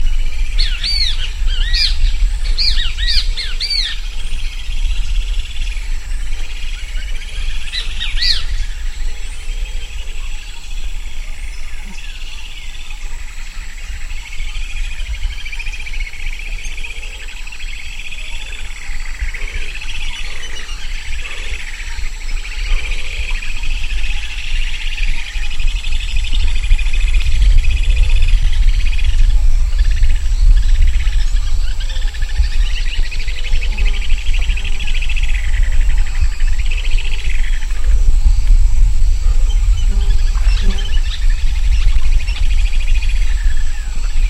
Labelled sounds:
Purus Jacamar (Galbalcyrhynchus purusianus)
- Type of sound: song
- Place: Cocha Cashu Biological Station, Manu National Park, Peru
- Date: 2004-12-01 11:45
- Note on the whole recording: Response to playback. chorus from group of 6, near the boat. Distance from observer: 15m. Perch height: 20m